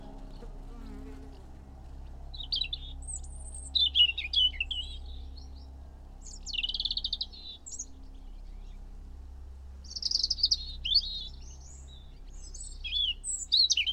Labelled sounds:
European Robin (Erithacus rubecula)
- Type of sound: song
- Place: Ballymoney, Wexford, County Wexford, Ireland
- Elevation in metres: 40
- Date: 2022-08-25 09:00